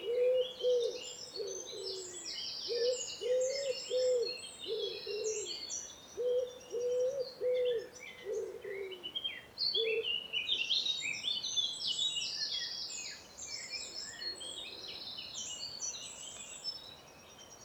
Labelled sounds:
Common Wood Pigeon (Columba palumbus)
- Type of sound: song